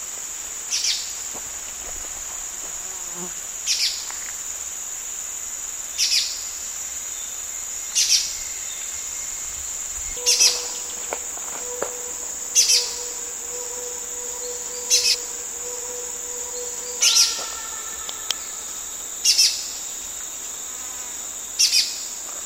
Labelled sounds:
Bornean Spiderhunter (Arachnothera everetti)
- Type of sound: call
- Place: Tabin Wildlife Preserve, Lahad Datu, Sabah, Malaysia
- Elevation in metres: 280
- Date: 2013-08-24 07:00
- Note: I cut out some of the Helmeted Hornbill in the background